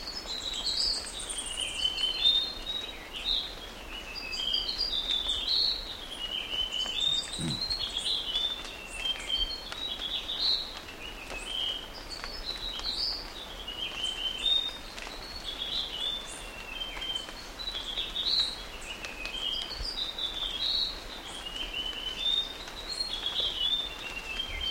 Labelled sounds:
Russet-crowned Warbler (Myiothlypis coronata)